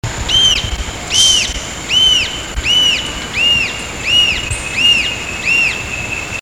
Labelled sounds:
Paradise Jacamar (Galbula dea)
- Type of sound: song?
- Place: Bakhuys mountains, Suriname
- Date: 2006-05-01